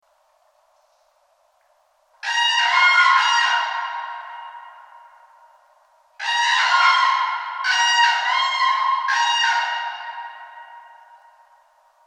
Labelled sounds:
Common Crane (Grus grus)
- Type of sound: call
- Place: Gmina Kampinos (near Kampinos), warszawski zachodni, mazowieckie, Poland
- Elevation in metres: 90
- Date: 2018-03-07 15:40